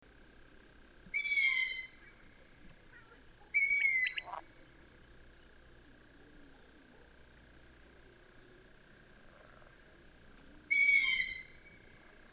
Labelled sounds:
Long-eared Owl (Asio otus)
- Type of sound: begging call
- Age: juvenile
- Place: Gmina Rzewnie (near Nowy Sielc), makowski, mazowieckie, Poland
- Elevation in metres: 90
- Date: 2015-06-18 0:20